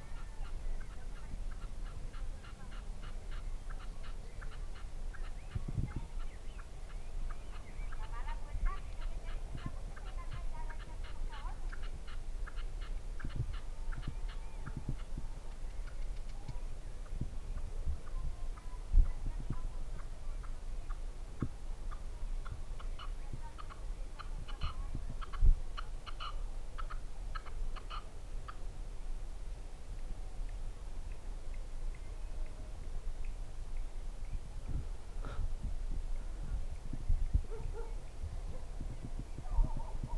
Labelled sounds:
Red-legged Partridge (Alectoris rufa)
- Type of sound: song